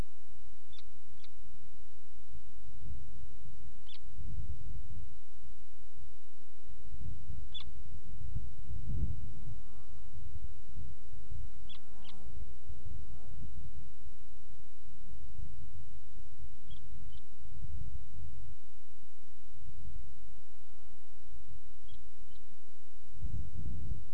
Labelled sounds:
Semipalmated Plover (Charadrius semipalmatus)
- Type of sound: call
- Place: Mount Lorne, Yukon, Canada
- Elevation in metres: 1700
- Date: 2021-07-04 08:45